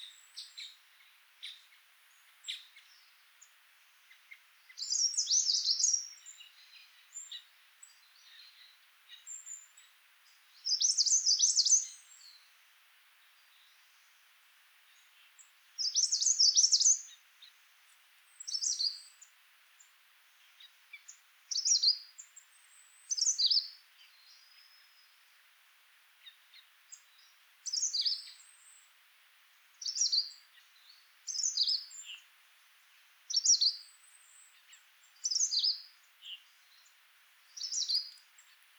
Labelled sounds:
Davison's Leaf Warbler (Phylloscopus intensior)